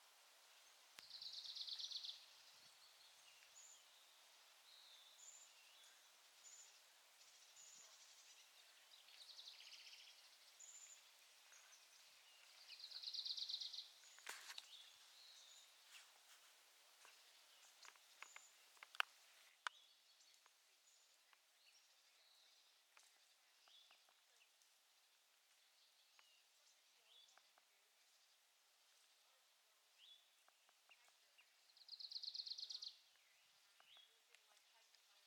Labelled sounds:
Grace's Warbler (Setophaga graciae)
- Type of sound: song
- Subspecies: graciae
- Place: Old Baldy Trail, Madera Canyon, Santa Cruz County, Arizona, United States
- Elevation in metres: 2100
- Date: 2016-07-03 13:00
- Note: Recorded along trail between trailhead parking area and Josephine Saddle. Recording edited for clarity